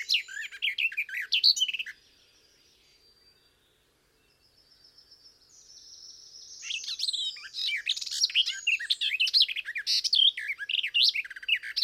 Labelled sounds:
Garden Warbler (Sylvia borin)
- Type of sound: song